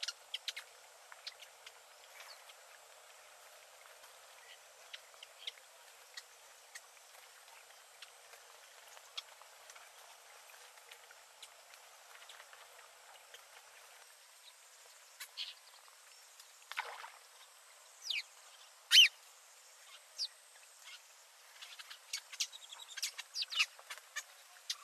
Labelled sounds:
Black-headed Weaver (Ploceus melanocephalus)